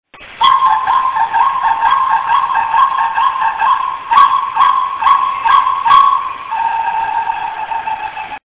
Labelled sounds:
Spot-winged Wood Quail (Odontophorus capueira)
- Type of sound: song
- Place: MArgem direita do rio São Marcos - Enclaves de grotas ingremes no lado de Minas Gerais - Remanescentes de mata Atlântica., Brazil
- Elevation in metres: 740
- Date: 2008-09-27 16:40